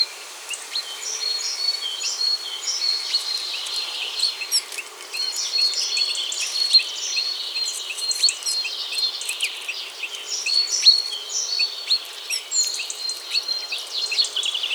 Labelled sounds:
Eurasian Bullfinch (Pyrrhula pyrrhula)
- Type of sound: alarm call, call, female song, flight call, song
- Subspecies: pyrrhula
- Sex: female
- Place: Włodawa (near Żłobek), włodawski, lubelskie, Poland
- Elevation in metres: 160
- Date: 2019-03-21 09:00